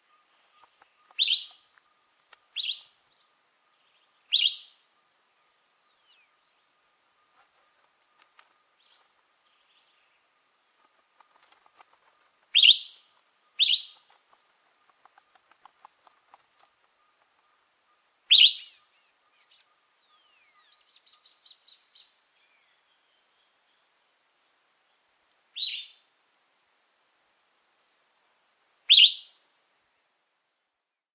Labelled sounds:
Sombre Greenbul (Andropadus importunus)
- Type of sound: subsong